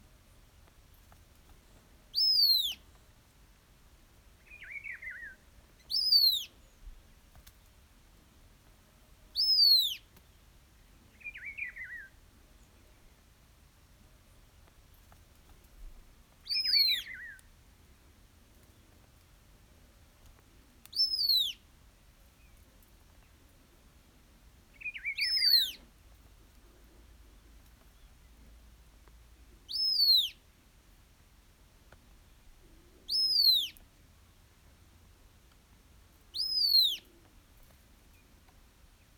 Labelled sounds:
Stripe-backed Antbird (Myrmorchilus strigilatus)
- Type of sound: alarm call
- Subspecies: strigilatus
- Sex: male
- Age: adult
- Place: Saloá, Pernambuco, Brazil
- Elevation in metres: 1000
- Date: 2022-10-26 10:30
- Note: The recording was amplified in 6dB and then compressed from a native .wav format. The bird was recorded in a transitional vegetation zone between Atlantic Forest and Caatinga